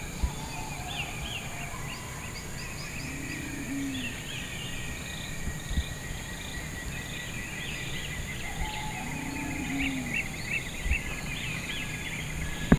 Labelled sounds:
Green Imperial Pigeon (Ducula aenea)
- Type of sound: song